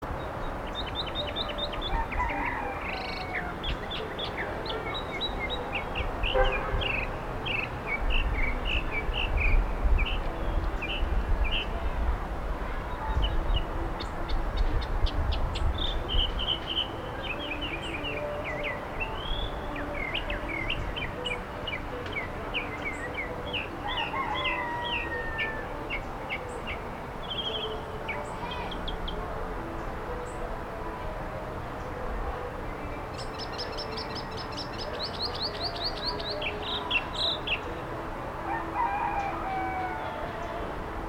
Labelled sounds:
Northern Mockingbird (Mimus polyglottos)
- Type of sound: song
- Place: Santiago De Los Caballeros, Santiago, Dominican Republic
- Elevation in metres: 150
- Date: 2015-01-27 10:00